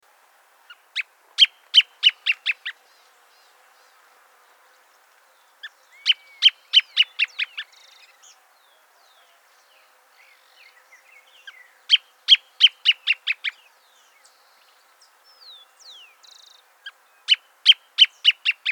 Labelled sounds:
Chestnut-backed Thornbird (Phacellodomus dorsalis)
- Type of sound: song
- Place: Lucma, Cajamarca, Peru
- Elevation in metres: 2400
- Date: 2010-01-14 07:00